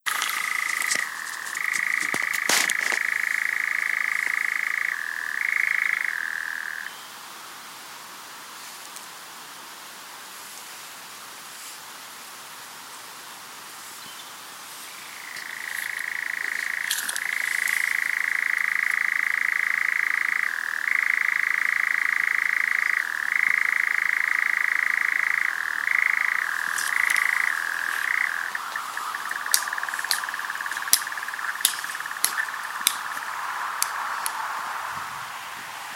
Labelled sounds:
European Nightjar (Caprimulgus europaeus)
- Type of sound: call, song, wing clapping
- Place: Leusden, Leusden, Utrecht, Netherlands
- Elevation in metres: 10
- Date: 2020-05-31 22:30